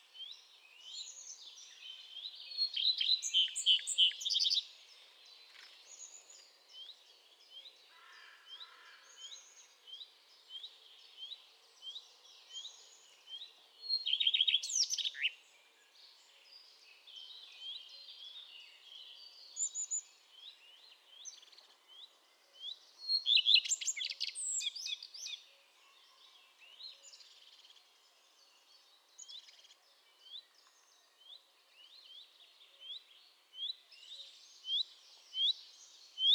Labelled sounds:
Common Redstart (Phoenicurus phoenicurus)
- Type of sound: song